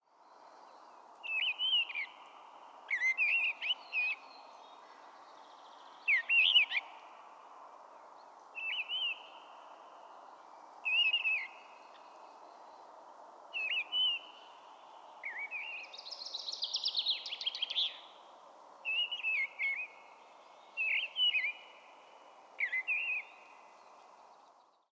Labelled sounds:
Mistle Thrush (Turdus viscivorus)
- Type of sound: song
- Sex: male
- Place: Grössjön, Umeå, Västerbotten, Sweden
- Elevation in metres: 30
- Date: 2019-04-20 07:00